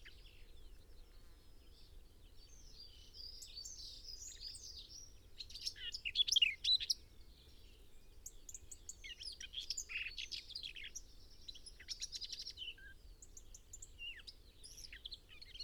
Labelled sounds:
Common Whitethroat (Curruca communis)